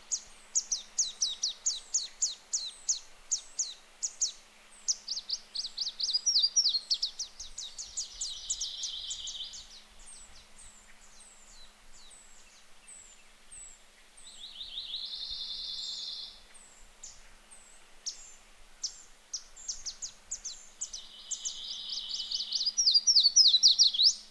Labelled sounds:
Yellow-throated Warbler (Setophaga dominica)